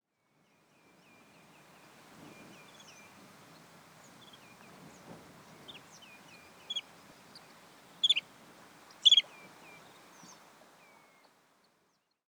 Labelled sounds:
Lesser Sand Plover (Charadrius mongolus)
- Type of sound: call, flight call
- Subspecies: mongolus
- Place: Jiuduansha Wetland National Nature Reserve, Shanghai, China
- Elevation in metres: 0
- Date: 2023-09-07 16:57